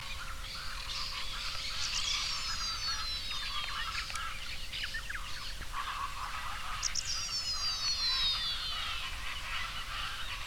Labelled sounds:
Yellowish Pipit (Anthus lutescens)
- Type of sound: song
- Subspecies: lutescens
- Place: Transpantaneira, Mato Grosso, Brazil
- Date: 2005-07-28 09:15
- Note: ID certainty 100%. (Archiv. tape 376 side B track 24 seq. A)